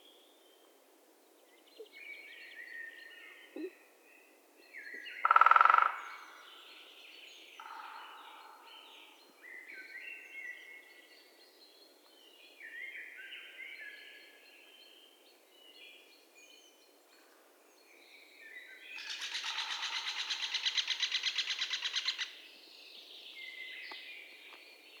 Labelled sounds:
Great Spotted Woodpecker (Dendrocopos major)